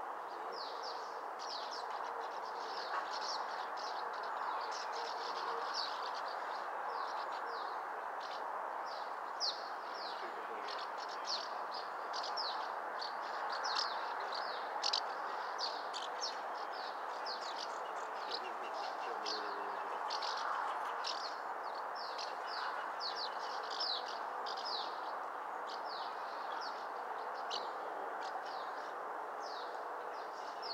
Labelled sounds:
Common House Martin (Delichon urbicum)
- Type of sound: flight call